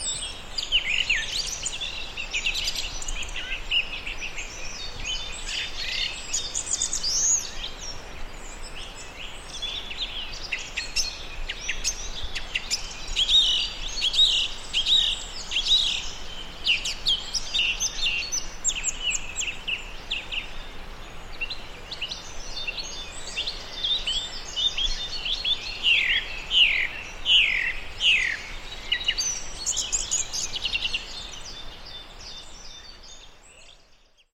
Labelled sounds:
Song Thrush (Turdus philomelos)
- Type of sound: song